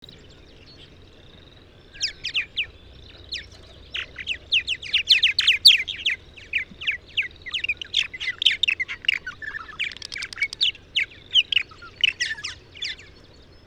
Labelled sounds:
Purple Martin (Progne subis)
- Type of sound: call, song
- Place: Horicon Marsh, Dodge Co, Wisconsin, United States
- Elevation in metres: 268
- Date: 2009-06-20 08:30